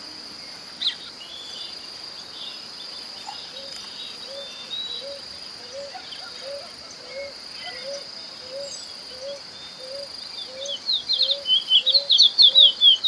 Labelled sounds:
Chestnut-bellied Seed Finch (Sporophila angolensis)
- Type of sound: song
- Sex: male
- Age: adult
- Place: Piscicultura - Goiânia, Goiânia, Goiás, Brazil
- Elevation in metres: 700
- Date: 2022-04-03 6:49